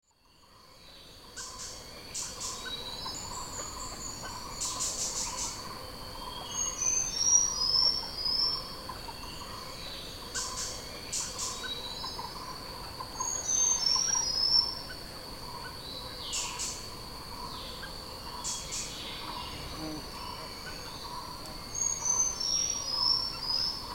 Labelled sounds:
Mountain Peacock-Pheasant (Polyplectron inopinatum)
- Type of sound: call
- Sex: female, male
- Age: adult
- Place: Bishop Trail (Fraser's Hill), Pahang, Malaysia
- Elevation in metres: 1300
- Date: 2019-09-01 07:50
- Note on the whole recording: Pair walking slowly along the track towards me making soft clucking & chucking calls